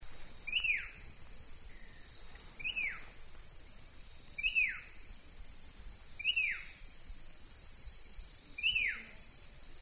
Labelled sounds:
Ocellated Tapaculo (Acropternis orthonyx)
- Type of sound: song
- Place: Ventanas Peak Road, Jardin, Antioquia, W Andes, Colombia
- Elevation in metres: 2800
- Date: 2012-02-13 11:25